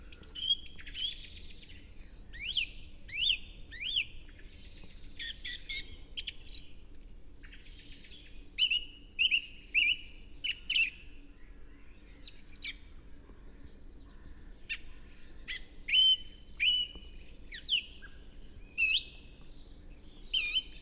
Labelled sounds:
Song Thrush (Turdus philomelos)
- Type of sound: song
- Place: Ryedale District (near Helperthorpe), North Yorkshire, England, United Kingdom
- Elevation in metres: 80
- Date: 2018-02-17 06:47